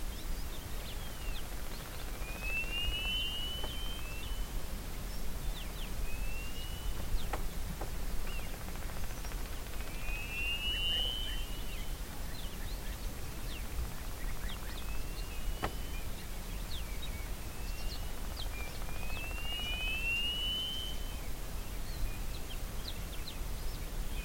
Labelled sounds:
Eastern Clapper Lark (Mirafra fasciolata)
- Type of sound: call
- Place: Cradock, Stormberg District, Eastern Cape, South Africa
- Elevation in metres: 1000
- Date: 2016-10-15 08:30